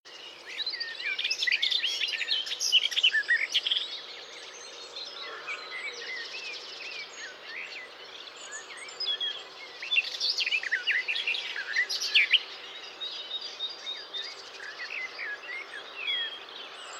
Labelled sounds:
Garden Warbler (Sylvia borin)
- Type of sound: song
- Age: adult
- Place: Geel, Antwerpen, Vlaanderen, Belgium
- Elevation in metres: 10
- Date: 2020-05-07 06:35